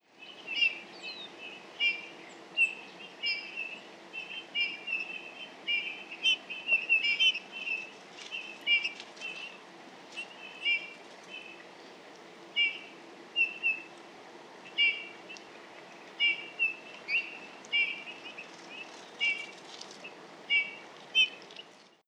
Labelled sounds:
Eurasian Bullfinch (Pyrrhula pyrrhula)
- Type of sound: call
- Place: Baggböle, Umeå, Västerbottens län, Sweden
- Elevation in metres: 10
- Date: 2022-01-01 09:00